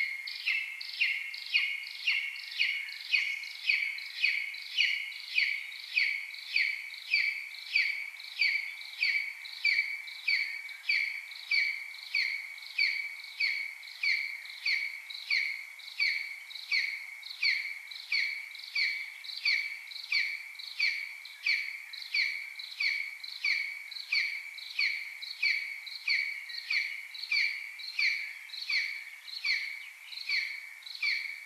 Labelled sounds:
Lesser Spotted Eagle (Clanga pomarina)
- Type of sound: call